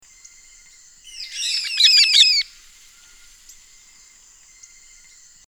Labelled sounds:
Black-headed Parrot (Pionites melanocephalus)
- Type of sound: call
- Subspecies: melanocephalus
- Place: Mitu, Vaupes, Colombia
- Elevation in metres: 190
- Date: 2011-06-08 10:00
- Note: calls from a small flyover flock